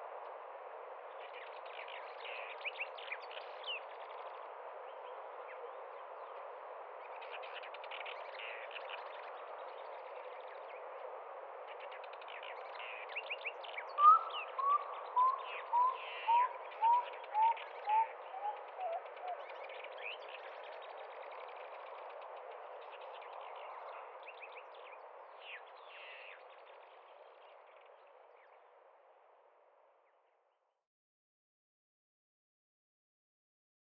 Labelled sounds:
Moustached Turca (Pteroptochos megapodius)